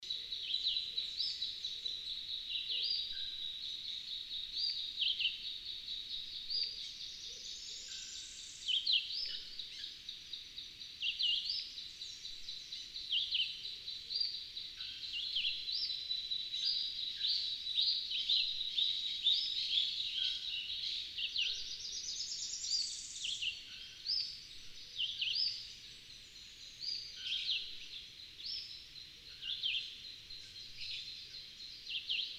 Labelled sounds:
Rough-legged Tyrannulet (Phyllomyias burmeisteri)
- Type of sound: call
- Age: adult
- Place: Tijuca National Park, Rio de Janeiro, RJ, Brazil
- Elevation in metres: 600
- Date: 2019-11-15 08:47